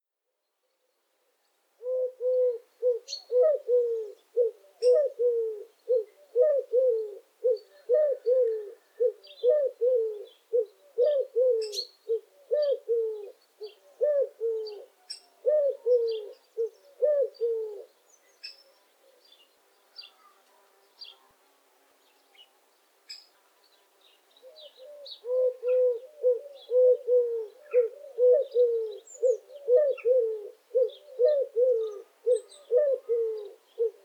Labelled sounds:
Eurasian Collared Dove (Streptopelia decaocto)
- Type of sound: song
- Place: Lurcy-Lévis, Allier, Auvergne, France
- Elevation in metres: 260
- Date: 2015-07-12 06:55